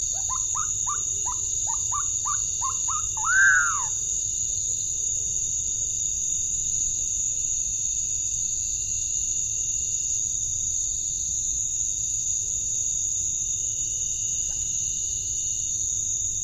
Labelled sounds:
Pauraque (Nyctidromus albicollis)
- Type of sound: song
- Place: Rancho Isla, Papantla, Veracruz, Mexico
- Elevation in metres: 180
- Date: 2017-01-21 19:00